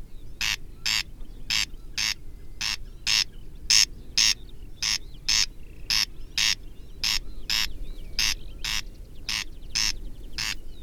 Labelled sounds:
Corn Crake (Crex crex)
- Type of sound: song